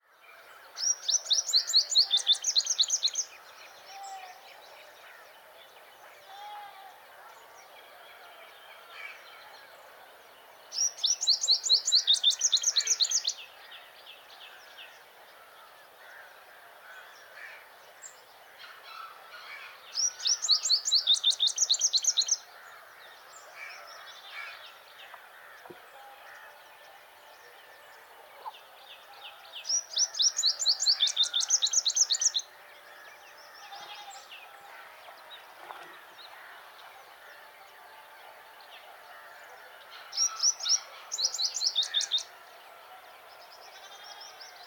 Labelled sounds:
Purple Sunbird (Cinnyris asiaticus)
- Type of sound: call
- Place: Coimbatore, Coimbatore, Tamil Nadu, India
- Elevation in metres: 550
- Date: 2018-02-20 17:00